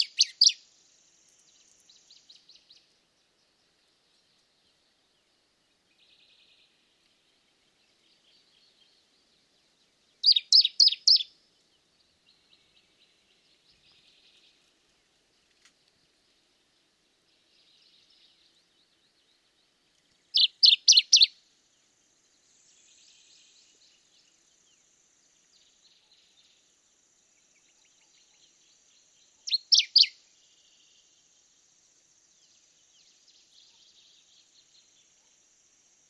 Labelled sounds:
Dusky Warbler (Phylloscopus fuscatus)
- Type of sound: song